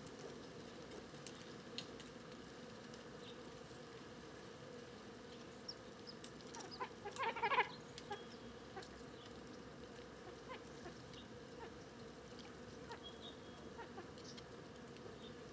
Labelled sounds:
Pied-billed Grebe (Podilymbus podiceps)